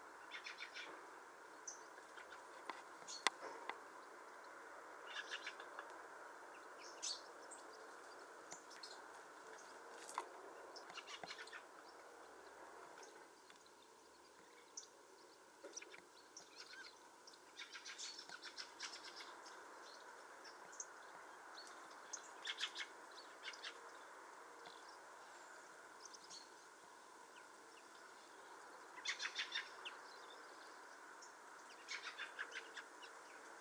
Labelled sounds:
Fieldfare (Turdus pilaris)
- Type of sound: call